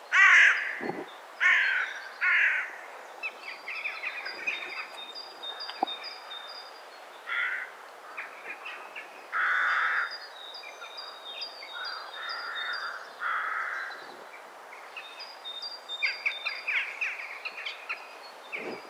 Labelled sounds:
Carrion Crow (Corvus corone)
- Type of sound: flight call
- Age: adult
- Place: Frankfurt am Main (Frankfurter Berg), Germany
- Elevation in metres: 120
- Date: 2023-02-19 09:48
- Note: Calls of Carrion crows (Corvus corone), Rooks (Corvus frugilegus) and Great tits (Parus major) in suburban enviroment with trees and lawns near a small shopping center. Weather: Overcast, cool temperatures around 5° C, windy. Zoom H5 with Zoom SSH-6; NR, HPF & LPF applied